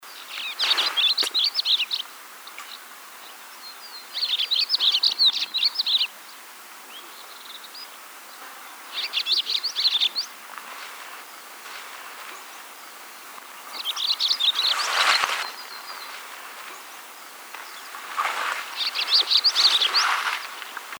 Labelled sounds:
Przevalski's Finch (Urocynchramus pylzowi)
- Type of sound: song
- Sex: male
- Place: c35km west of RuoErGai, Sichuan, China
- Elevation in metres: 3500
- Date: 2014-06-14 06:54